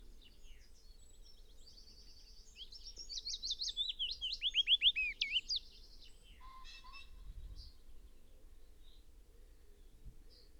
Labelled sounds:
Willow Warbler (Phylloscopus trochilus)
- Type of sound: song
- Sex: male
- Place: Ryedale District (near West Lutton), North Yorkshire, England, United Kingdom
- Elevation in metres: 100
- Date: 2015-05-22 06:04